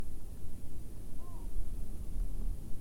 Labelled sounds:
Eurasian Bittern (Botaurus stellaris)
- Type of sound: call, flight call, nocturnal flight call
- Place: Flamborough, East Riding of Yorkshire, England, United Kingdom
- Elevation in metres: 50
- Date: 2021-03-22 19:35